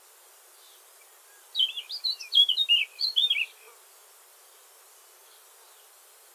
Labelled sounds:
Eurasian Blackcap (Sylvia atricapilla)
- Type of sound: song
- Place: Bobingen / Schwettinger -in Bayern, Germany
- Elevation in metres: 516
- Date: 2020-05-22